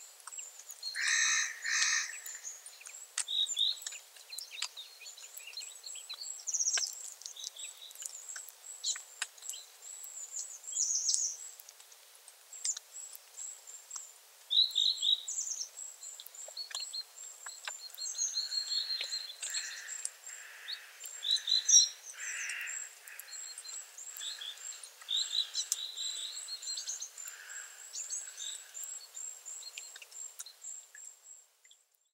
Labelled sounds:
Spotted Nutcracker (Nucifraga caryocatactes)
- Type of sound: call